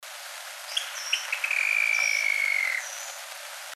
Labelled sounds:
Pearly-vented Tody-Tyrant (Hemitriccus margaritaceiventer)
- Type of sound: song
- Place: Escola Agrotécnica FATA, rio Itacaiunas, Marabá, Pará, Brazil
- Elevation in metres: 130
- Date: 2014-08-27 07:30